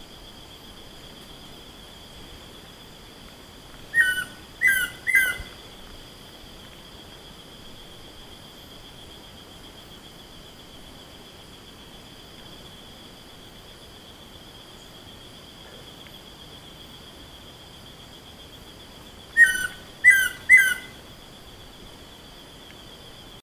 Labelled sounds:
White-bellied Antpitta (Grallaria hypoleuca)
- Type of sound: song